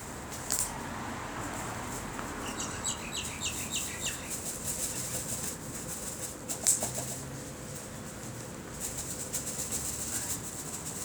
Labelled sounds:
Common Myna (Acridotheres tristis)
- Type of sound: song